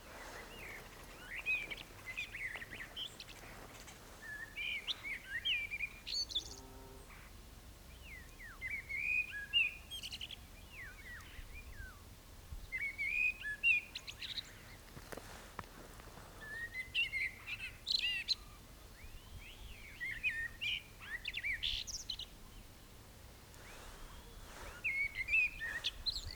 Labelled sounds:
Common Blackbird (Turdus merula)
- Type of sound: song